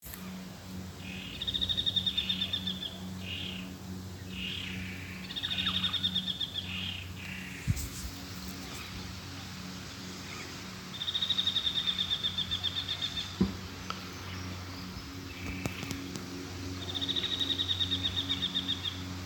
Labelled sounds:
Forest Kingfisher (Todiramphus macleayii)
- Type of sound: call
- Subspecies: macleayii
- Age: adult
- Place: Lee Point, Darwin Municipality, Northern Territory, Australia
- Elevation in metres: 10
- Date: 2021-09-08 07:45